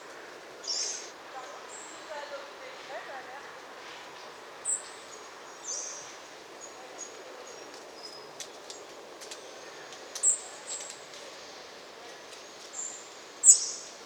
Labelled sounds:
European Robin (Erithacus rubecula)
- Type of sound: call, odd calll like Pallas
- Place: Place du Théâtre - Marche Saint-Romain (near Sèvres), Hauts-de-Seine, Île-de-France, France
- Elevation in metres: 50
- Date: 2020-11-07 08:30